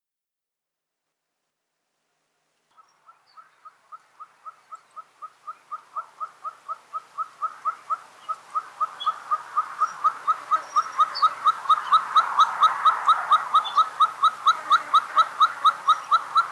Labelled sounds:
Western Red-billed Hornbill (Tockus kempi)
- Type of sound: song
- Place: Caio, Cacheu, Guinea-Bissau
- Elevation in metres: 0
- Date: 2020-01-17 17:09